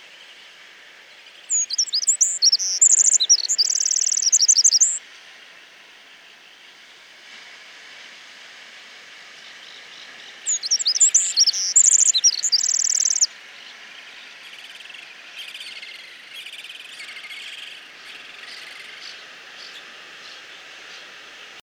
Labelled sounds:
Pacific Wren (Troglodytes pacificus)
- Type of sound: song